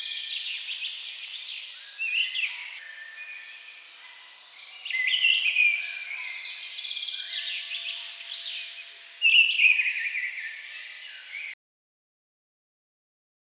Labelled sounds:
Mistle Thrush (Turdus viscivorus)
- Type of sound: song